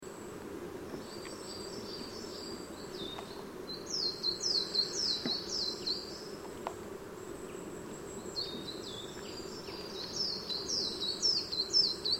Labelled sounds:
Coal Tit (Periparus ater)
- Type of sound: song
- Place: Brénod, Ain, Auvergne-Rhône-Alpes, France
- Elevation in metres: 1000
- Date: 2018-10-13 09:30